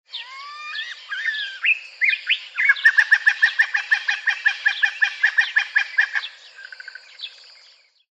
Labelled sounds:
Natal Spurfowl (Pternistis natalensis)
- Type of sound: call
- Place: Mopani area, Kruger National Park, Limpopo, South Africa
- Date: 2013-02-09 09:00